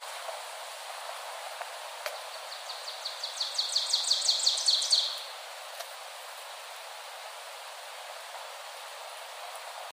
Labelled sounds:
Ovenbird (Seiurus aurocapilla)
- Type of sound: song
- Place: Milton, Sussex County, Delaware, United States
- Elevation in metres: 0
- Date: 2016-06-10 10:30
- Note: Odd ovenbird song, I heard this same individual a few weeks ago. Filtered and amplified